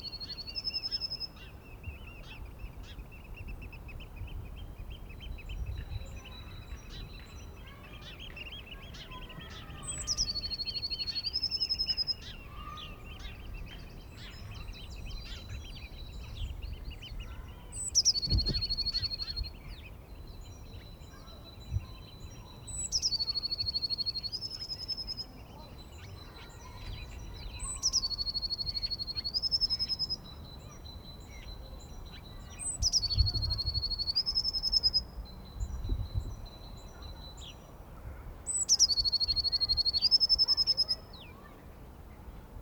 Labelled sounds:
Eurasian Blue Tit (Cyanistes caeruleus)
- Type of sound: song